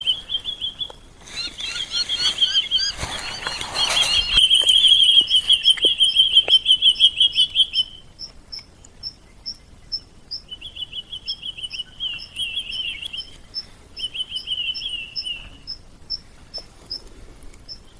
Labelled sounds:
Yellow-throated Miner (Manorina flavigula)
- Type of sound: alarm call
- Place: Bladensburg NP, Winton, Australia
- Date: 2009-06-20